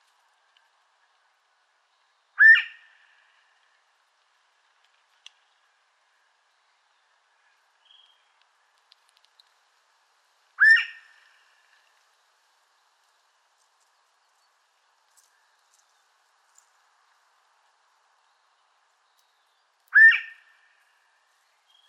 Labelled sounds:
Elegant Quail (Callipepla douglasii)
- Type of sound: song